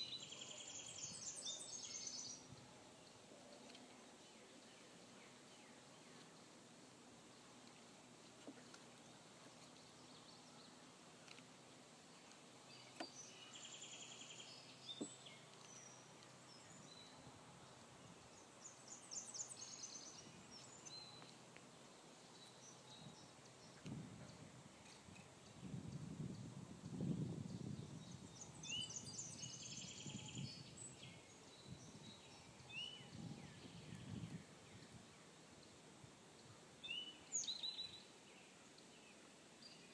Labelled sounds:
Nashville Warbler (Leiothlypis ruficapilla)
- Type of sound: song